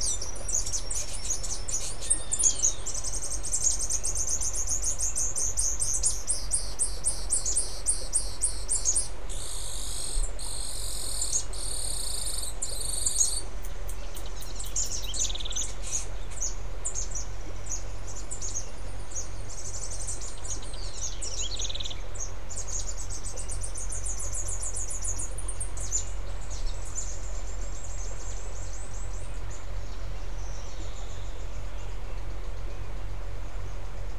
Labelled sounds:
Grassland Yellow Finch (Sicalis luteola)